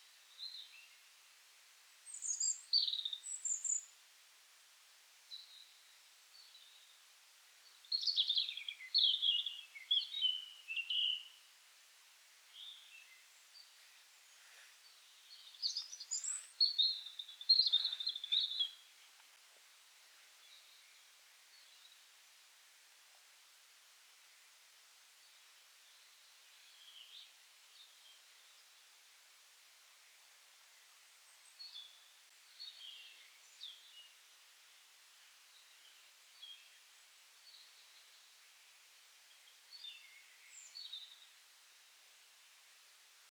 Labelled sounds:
European Robin (Erithacus rubecula)
- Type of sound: song